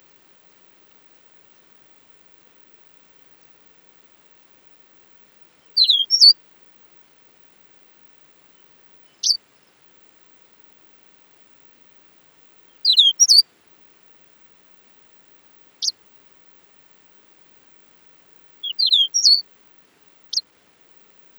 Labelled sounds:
Black-faced Canary (Crithagra capistrata)
- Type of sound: song
- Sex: male
- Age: adult
- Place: Lunabgo escarpment, Angola
- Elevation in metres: 1700
- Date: 1986-02-25 10:00